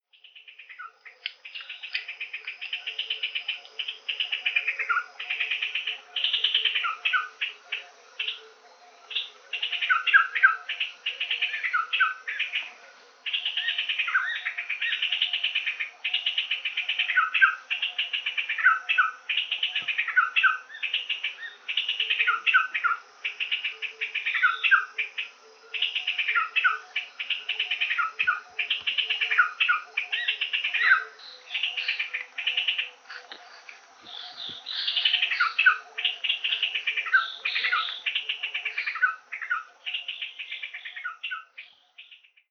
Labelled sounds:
Little Greenbul (Eurillas virens)
- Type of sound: song
- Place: Kombo East, West Coast Region, Gambia
- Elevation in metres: 10
- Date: 2018-10-21 17:36
- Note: with Ebrima W. Barry, birdguide